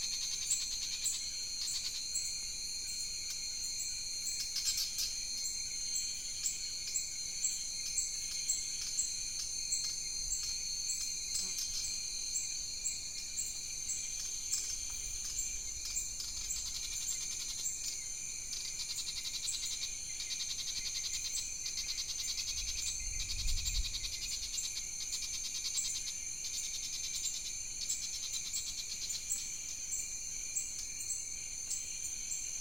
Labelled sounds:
Olive Sunbird (Cyanomitra olivacea)
- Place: Lompole, Bandundu, Mai-Ndombe, Congo (Democratic Republic)
- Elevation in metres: 360
- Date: 2022-12-23